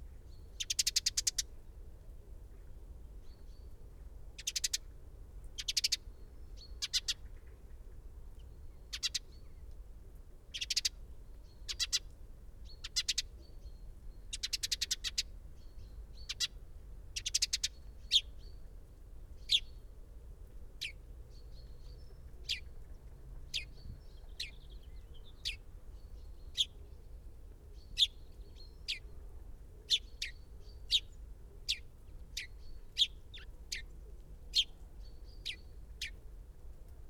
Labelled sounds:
Eurasian Tree Sparrow (Passer montanus)
- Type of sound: call